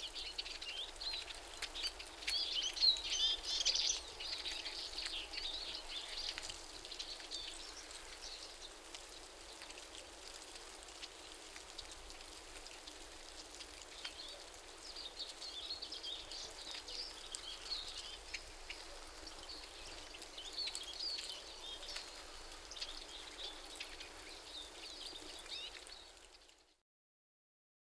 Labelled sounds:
Eurasian Siskin (Spinus spinus)